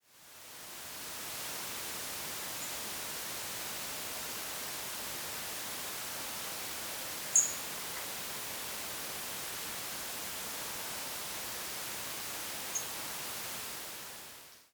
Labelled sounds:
Song Thrush (Turdus philomelos)
- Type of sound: nocturnal flight call
- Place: Urbanização Mato Santo Espírito, Tavira, Faro, Portugal
- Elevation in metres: 30
- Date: 2021-10-22 02:37
- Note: Recorder: Zoom H1n Windscreen: Zoom WSU-1 Editing: Audacity (High-pass filter 3250Hz/6dB, sound normalized to -3dB)